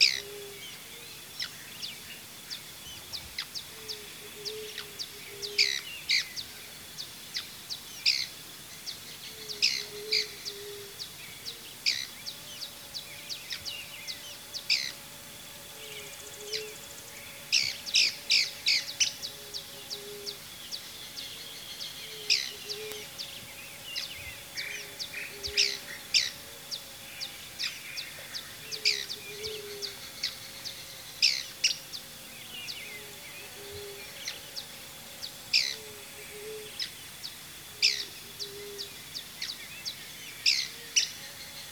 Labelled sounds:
Sclater's Tyrannulet (Phyllomyias sclateri)
- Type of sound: dawn song